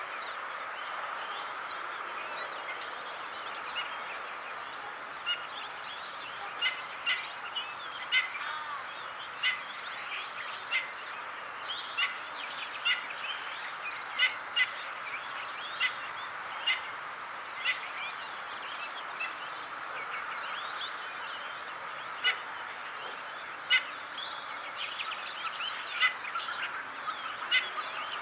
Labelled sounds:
Cape Spurfowl (Pternistis capensis)
- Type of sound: birds